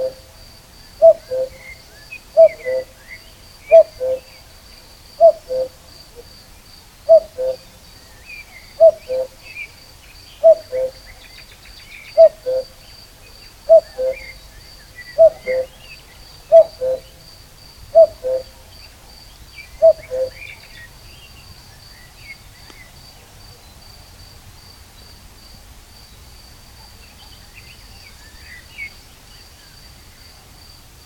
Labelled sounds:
Common Cuckoo (Cuculus canorus)
- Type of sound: song